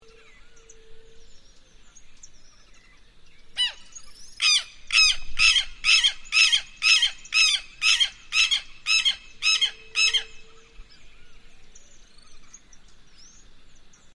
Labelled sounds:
Southern Lapwing (Vanellus chilensis)
- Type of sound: song
- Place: Reserva Ecológica de Guapi Açu (REGUA), RJ, Brazil
- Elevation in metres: 30
- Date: 2011-11-20 06:20
- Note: A single iteration of the main call. Recorded from the footpaths around the large wetlands near the lodge